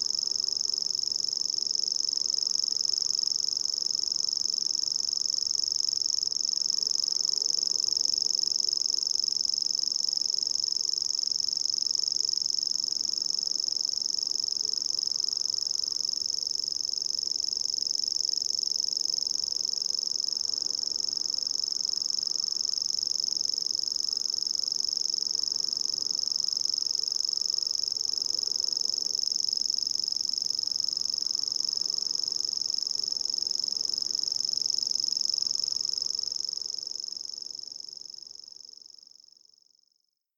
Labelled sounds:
Common Grasshopper Warbler (Locustella naevia)
- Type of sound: song